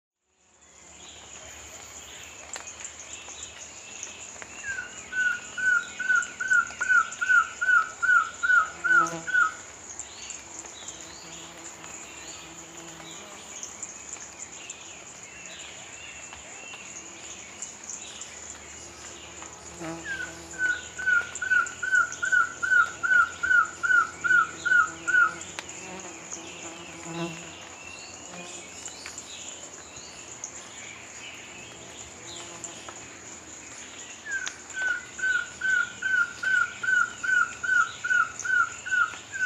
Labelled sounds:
Black-throated Trogon (Trogon rufus)
- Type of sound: song
- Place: Estrada dos tucanos, Paraibuna, São Paulo, Brazil
- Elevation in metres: 800
- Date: 2014-12-29 15:00